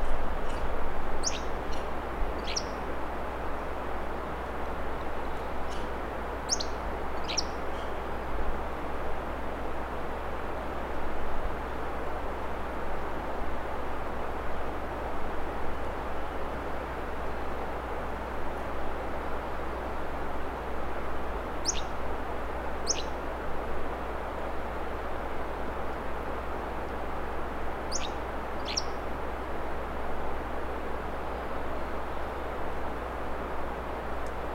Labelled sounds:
Hammond's Flycatcher (Empidonax hammondii)
- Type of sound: song